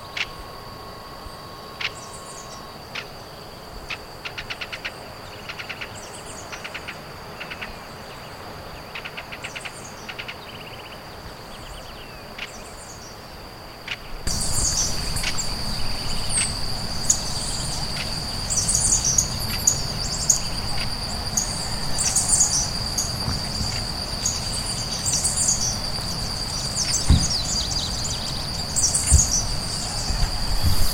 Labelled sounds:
Ringed Kingfisher (Megaceryle torquata)
- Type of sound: flight call